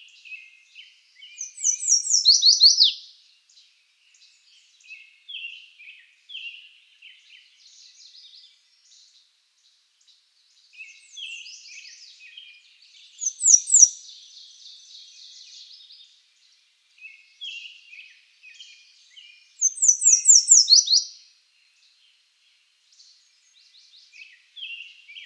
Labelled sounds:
American Yellow Warbler (Setophaga aestiva)
- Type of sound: song